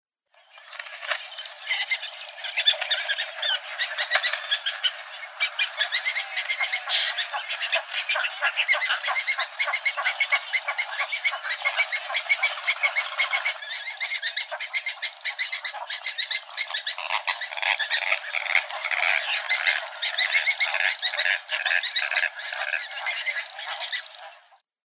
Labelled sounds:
Western Cattle Egret (Bubulcus ibis)
- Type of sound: call
- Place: Argentina Saladillo, Buenos Aires, Argentina